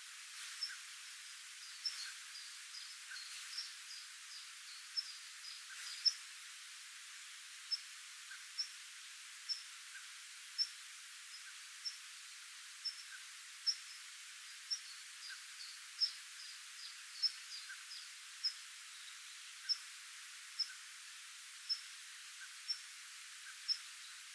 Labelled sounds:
Black Redstart (Phoenicurus ochruros)
- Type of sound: alarm call